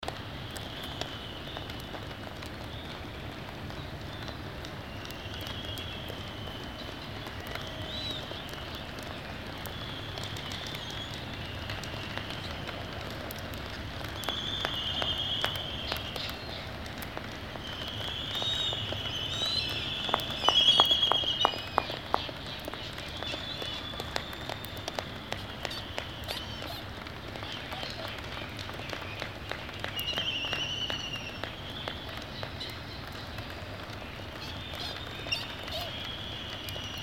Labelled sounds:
Laysan Albatross (Phoebastria immutabilis)
- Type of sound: call, song
- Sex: female, male
- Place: Sand Island Midway Atoll, United States
- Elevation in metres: 10
- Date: 1997-12-27 05:30
- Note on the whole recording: Laysan Albatross soundscape ... drizzling ... B Barracks ... open single point stereo mic ... mic 2m from male on nest ... generally all other birds on nests ... birds clappering bills to collect water droplets ... or just seeming to make contact with neighbours ... talking to egg noises etc ... might be worth comparing to some soundscapes in 2012 when no birds are on nests